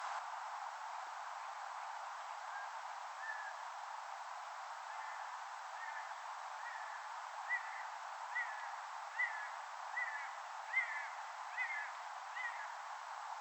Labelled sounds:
Eurasian Jay (Garrulus glandarius)
- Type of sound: call
- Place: Siebentischwald, Augsburg, Bavarian Swabia, Bavaria(katta 1), Germany
- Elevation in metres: 500
- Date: 2016-02-11 11:00